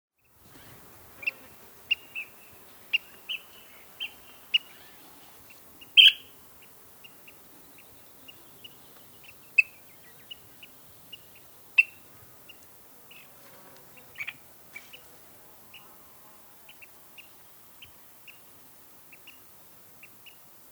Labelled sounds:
Ash-throated Flycatcher (Myiarchus cinerascens)
- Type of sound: call
- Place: Kitchen Creek Rd, south section, Cleveland National Forest, San Diego County, California, United States
- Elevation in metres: 1300
- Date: 2021-06-26 07:45